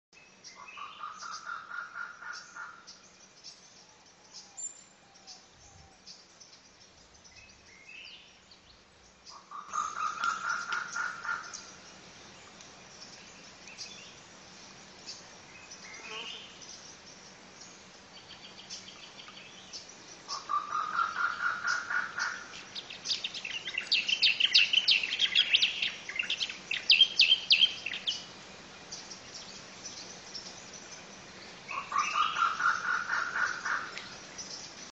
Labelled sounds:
Grey Peacock-Pheasant (Polyplectron bicalcaratum)
- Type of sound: call
- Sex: female
- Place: Fatikchhari Upazila (near Fatikchhari), চট্টগ্রাম জেলা, চট্টগ্রাম বিভাগ, Bangladesh
- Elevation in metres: 40
- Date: 2021-03-06 11:15